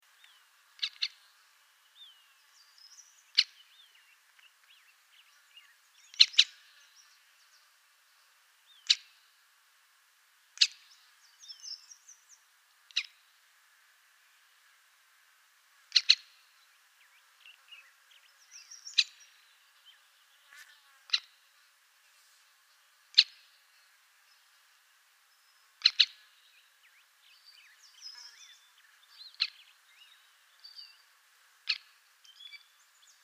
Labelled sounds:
California Thrasher (Toxostoma redivivum)
- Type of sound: call
- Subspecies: redivivum
- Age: adult
- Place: Mike's Sky Rancho, Sierra San Pedro Martir, Baja California, Mexico
- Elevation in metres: 1200
- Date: 2021-05-18 08:03
- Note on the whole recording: calling from an exposed perch, a spike out of the chaparral, 3 m up